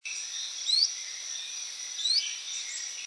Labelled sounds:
Salvadori's Antwren (Myrmotherula minor)
- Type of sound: call
- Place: RPPN Serra Bonita, Camacan, BA, Brazil
- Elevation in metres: 680
- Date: 2010-02-06 15:54